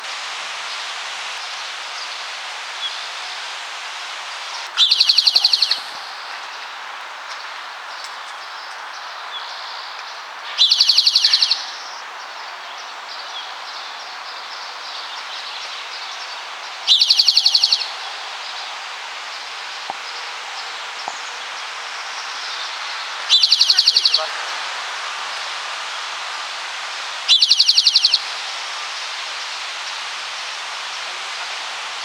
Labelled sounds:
Spotted Towhee (Pipilo maculatus)
- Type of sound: call
- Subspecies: oregonus
- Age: adult
- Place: Vancouver Island (near Victoria), Capital, British Columbia, Canada
- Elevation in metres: 20
- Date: 2021-06-10 15:00
- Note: Single individual calling from bushes adjoining the bog